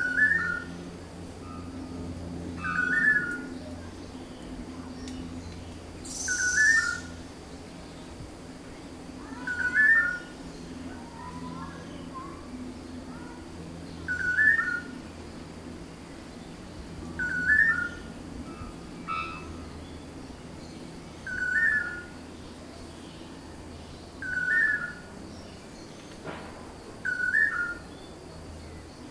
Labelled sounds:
Long-tailed Manakin (Chiroxiphia linearis)
- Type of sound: song